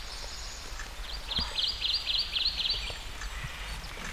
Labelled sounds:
Kentucky Warbler (Geothlypis formosa)
- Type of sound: song
- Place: Shawnee State Park, Scioto County, Ohio, United States
- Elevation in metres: 220
- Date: 2018-05-06 12:31